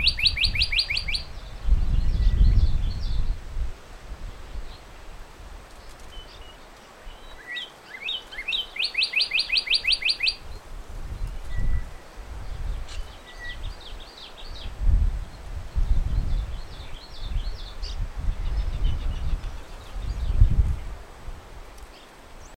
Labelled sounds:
Northern Cardinal (Cardinalis cardinalis)
- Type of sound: song